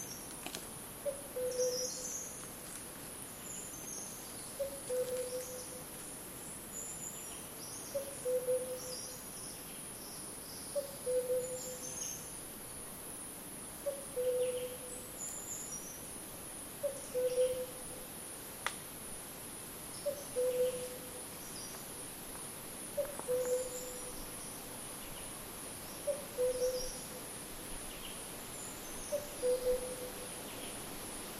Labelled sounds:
Sunda Cuckoo (Cuculus lepidus)
- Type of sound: song